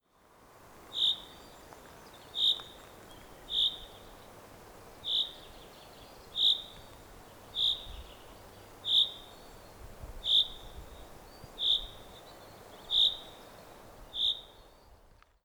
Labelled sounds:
Common Chaffinch (Fringilla coelebs)
- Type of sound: call
- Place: Nationalpark Schwarzwald, Baden-Württemberg, Germany
- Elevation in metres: 1000
- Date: 2017-05-20 16:17
- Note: Coniferous forest